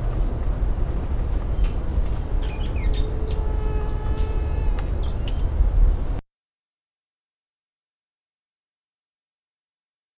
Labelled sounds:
Stripe-throated Hermit (Phaethornis striigularis)
- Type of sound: song